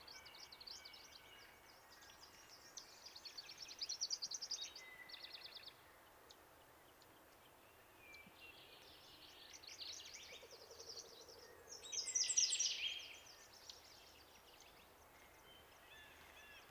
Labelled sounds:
Nashville Warbler (Leiothlypis ruficapilla)
- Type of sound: song